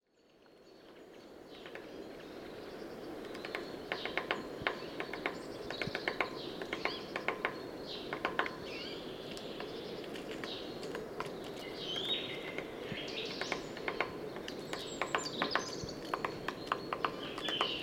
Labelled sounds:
Lesser Spotted Woodpecker (Dryobates minor)
- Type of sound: call, song
- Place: Tyresta National Park, Sweden
- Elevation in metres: 70
- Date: 2023-04-22 11:00